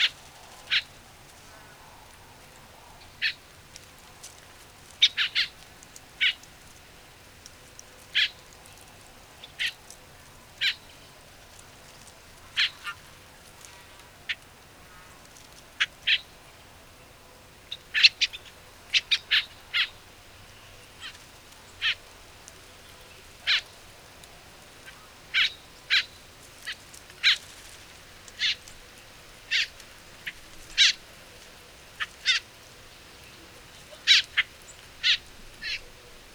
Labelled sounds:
Tricolored Blackbird (Agelaius tricolor)
- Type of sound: call